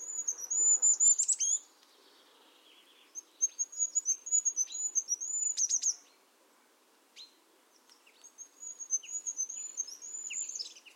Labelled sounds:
Goldcrest (Regulus regulus)
- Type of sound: song